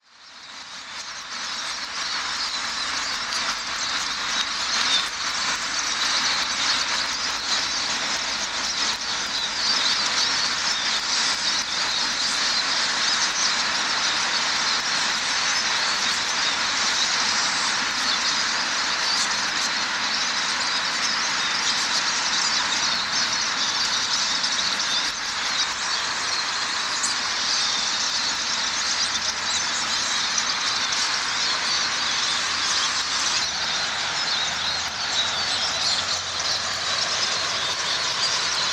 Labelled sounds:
Eurasian Siskin (Spinus spinus)
- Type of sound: call
- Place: Avenida António Macedo, São Vicente, Braga, Portugal
- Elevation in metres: 180
- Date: 2024-02-06 09:03
- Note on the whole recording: The audio recording was carried out in an urban area with a lot of traffic